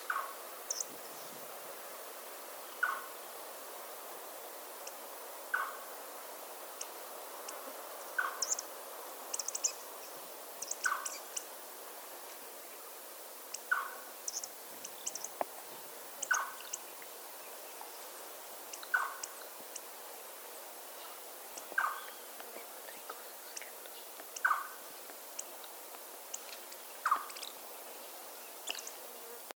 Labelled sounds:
Cinereous Tyrant (Knipolegus striaticeps)